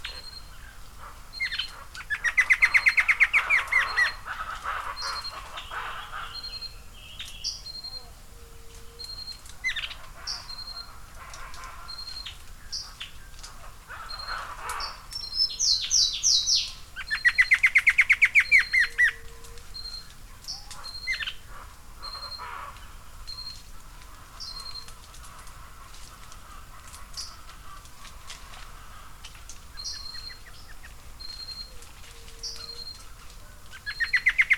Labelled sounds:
Large-billed Antwren (Herpsilochmus longirostris)
- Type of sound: song